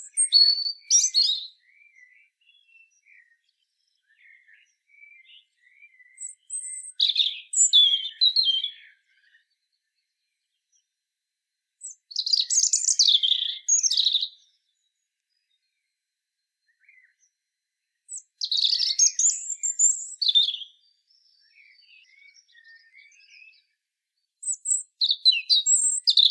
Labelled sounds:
European Robin (Erithacus rubecula)
- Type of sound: song